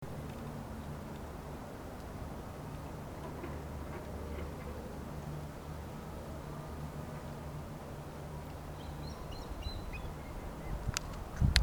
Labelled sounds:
Common Black Hawk (Buteogallus anthracinus)
- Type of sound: song
- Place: Laguna Villa Royal, Caserío La Paz, Honduras
- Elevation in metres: 1000
- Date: 2016-11-26 10:00